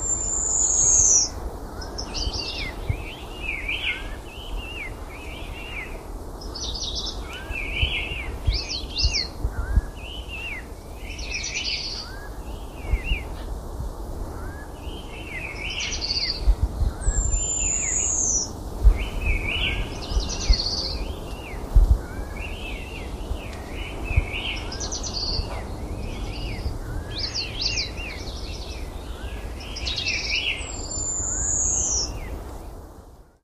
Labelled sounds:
Hume's Leaf Warbler (Phylloscopus humei)
- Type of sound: song